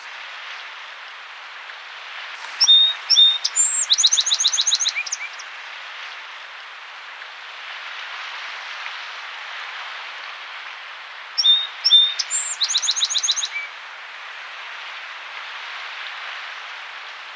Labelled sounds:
Song Sparrow (Melospiza melodia)
- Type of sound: call
- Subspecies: morphna
- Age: adult
- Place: Vancouver Island (near Victoria), Capital, British Columbia, Canada
- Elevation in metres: 0
- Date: 2021-04-08 16:30
- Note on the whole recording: Single individual calling from interior of extensive Himalayan blackberry (Rubus bifrons) at top of 8 meter slope adjacent to ocean. Appeared once while singing for several minutes inside the thicket-forming shrub